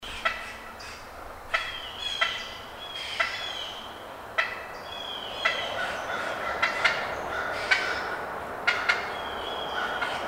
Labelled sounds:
Wild Turkey (Meleagris gallopavo)
- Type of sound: alarm call
- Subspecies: silvestris
- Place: Foothills Parkway, Walland, Tennessee, United States
- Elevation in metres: 1100
- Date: 2011-09-28
- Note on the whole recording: Several birds up in the pines calling softly to each other but when they spot me they start flying around calling loudly setting off a squirell